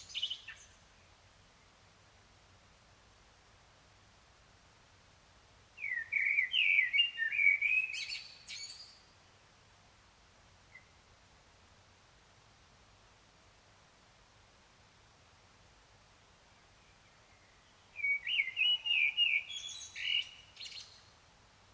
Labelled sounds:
Common Blackbird (Turdus merula)
- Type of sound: song